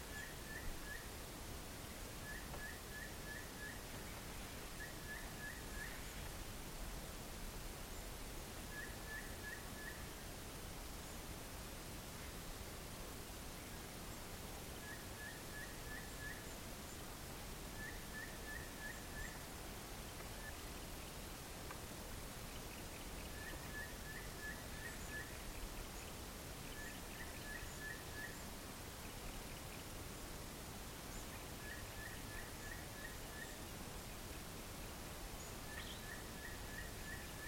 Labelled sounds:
Cape Batis (Batis capensis)
- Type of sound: song